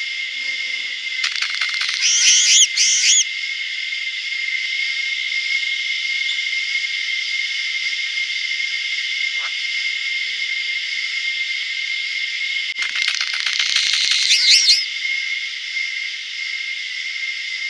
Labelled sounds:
Golden Bowerbird (Prionodura newtoniana)
- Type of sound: call